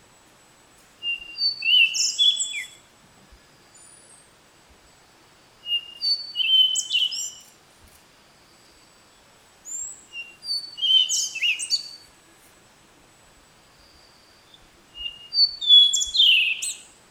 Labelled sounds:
Rufous-brown Solitaire (Cichlopsis leucogenys)
- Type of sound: song